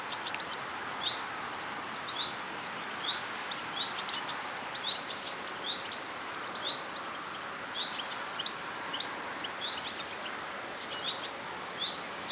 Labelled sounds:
Great Tit (Parus major)
- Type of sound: alarm call, scolding/alarm call
- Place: Conceição de Tavira, Tavira, Faro, Portugal
- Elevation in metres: 90
- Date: 2019-02-15 18:08